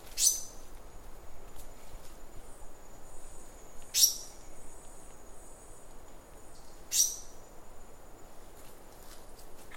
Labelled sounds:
Black-cheeked Gnateater (Conopophaga melanops)
- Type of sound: song
- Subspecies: melanops
- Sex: male
- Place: Green Trail, Reserva Ecológica de Guapiaçu, RJ, Brazil
- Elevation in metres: 170
- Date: 2017-03-11 09:30